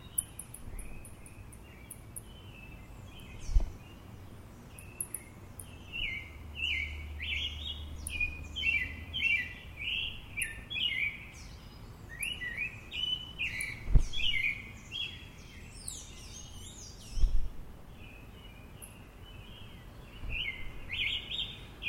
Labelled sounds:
Black-billed Thrush (Turdus ignobilis)
- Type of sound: dawn song